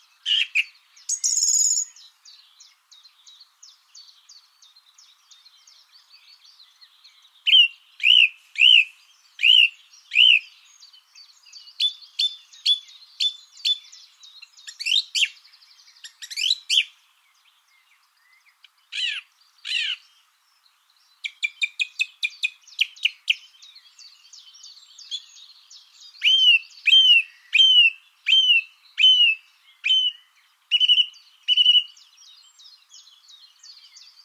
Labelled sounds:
Song Thrush (Turdus philomelos)
- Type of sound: song